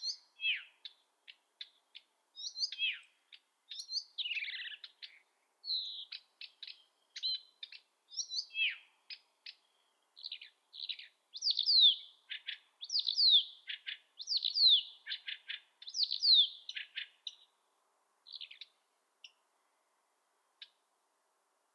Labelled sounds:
Blyth's Reed Warbler (Acrocephalus dumetorum)
- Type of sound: song